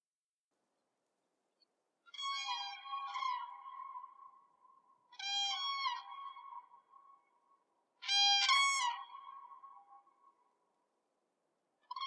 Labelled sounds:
Common Crane (Grus grus)